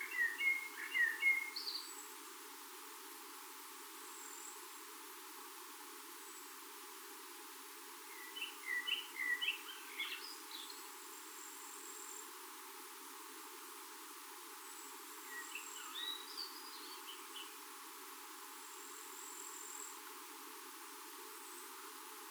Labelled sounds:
Common Blackbird (Turdus merula)
- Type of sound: song